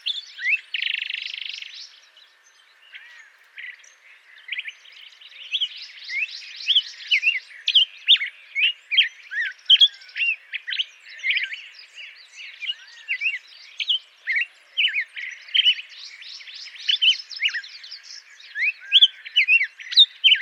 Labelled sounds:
Black-headed Grosbeak (Pheucticus melanocephalus)
- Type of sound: song